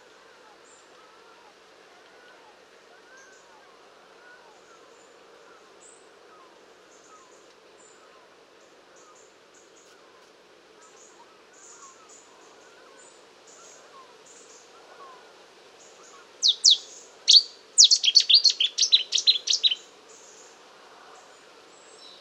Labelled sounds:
Cetti's Warbler (Cettia cetti)
- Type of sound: song